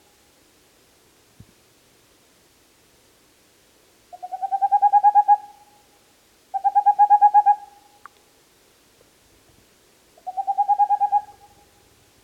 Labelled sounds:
Boreal Owl (Aegolius funereus)
- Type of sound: song